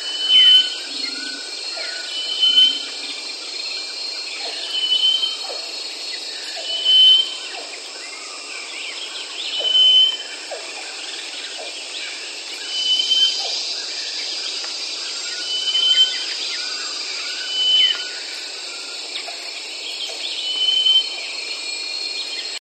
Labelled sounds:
Tawny-crowned Greenlet (Tunchiornis ochraceiceps)
- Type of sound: song